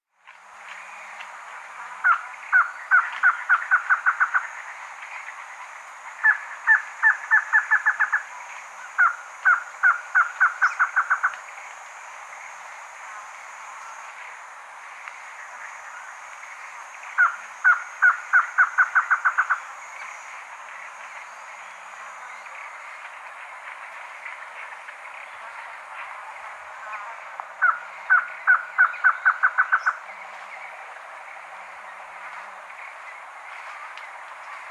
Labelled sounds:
Northern Slaty Antshrike (Thamnophilus punctatus)
- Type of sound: ID certainty 100%. (Archiv. tape 525 side A track 89 seq. B)
- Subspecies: huallagae